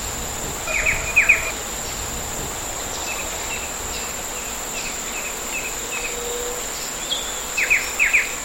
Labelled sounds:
Buff-breasted Wren (Cantorchilus leucotis)
- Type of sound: call
- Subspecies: peruanus
- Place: Cordillera Escalera, San Martin, Peru
- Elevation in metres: 1100
- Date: 2014-05-20 10:30